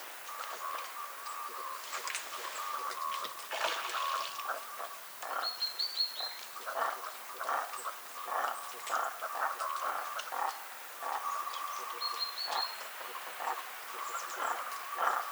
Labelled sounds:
Common Merganser (Mergus merganser)